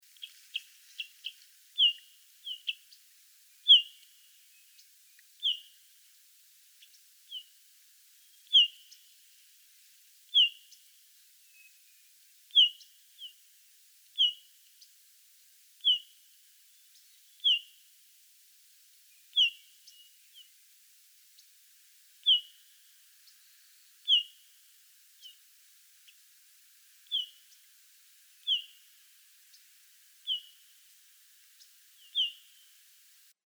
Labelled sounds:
Olive Warbler (Peucedramus taeniatus)
- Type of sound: call
- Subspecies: arizonae
- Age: adult
- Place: Clark Peak area, Pinaleño Mountains, Graham County, Arizona, United States
- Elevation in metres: 2700
- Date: 2020-06-11 08:36
- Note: only seen naked eye as small birds; tip and clear phew calls